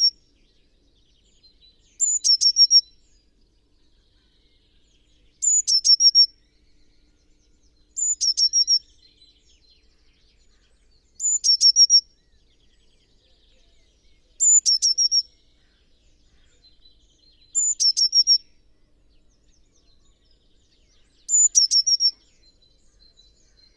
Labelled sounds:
Eurasian Blue Tit (Cyanistes caeruleus)
- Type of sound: call